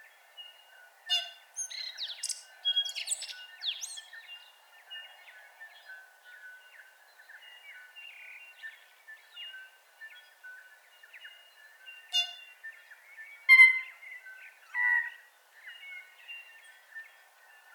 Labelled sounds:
Tui (Prosthemadera novaeseelandiae)